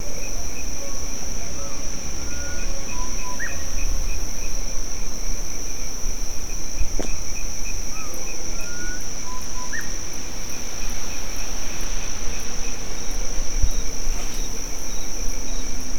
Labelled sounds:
Niceforo's Wren (Thryophilus nicefori)
- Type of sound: song
- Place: DMI Bosque seco del chicamocha, Soatá, Boyacá, Colombia
- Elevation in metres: 1800
- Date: 2019-05-04 16:45